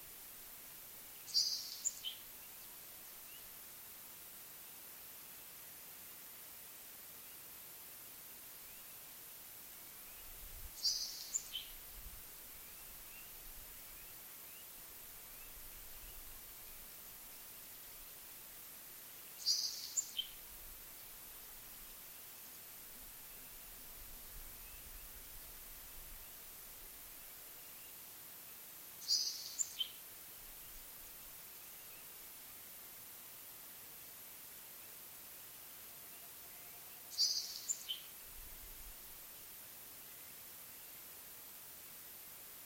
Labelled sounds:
Nelson's Sparrow (Ammospiza nelsoni)
- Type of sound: song